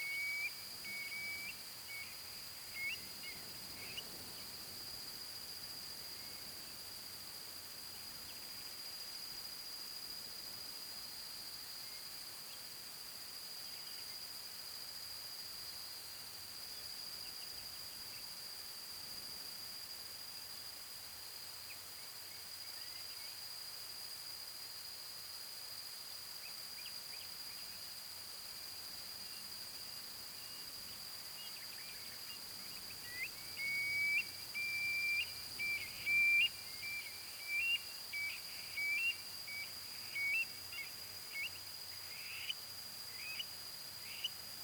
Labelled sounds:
Eurasian Stone-curlew (Burhinus oedicnemus)
- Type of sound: song